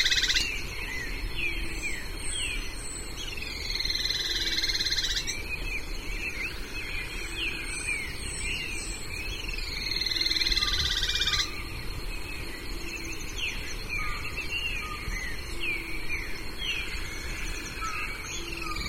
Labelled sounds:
White-throated Spadebill (Platyrinchus mystaceus)
- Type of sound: song